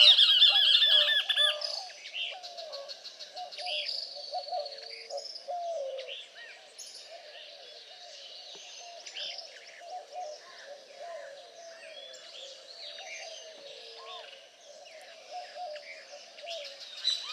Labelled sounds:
Cassin's Kingbird (Tyrannus vociferans)
- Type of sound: call